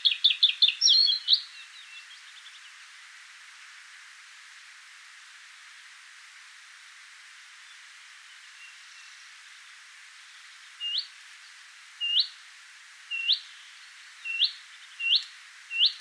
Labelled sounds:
Bluethroat (Luscinia svecica)
- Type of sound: song